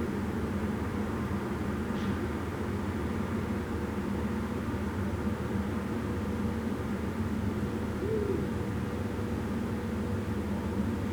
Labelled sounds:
Eurasian Eagle-Owl (Bubo bubo)
- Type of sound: song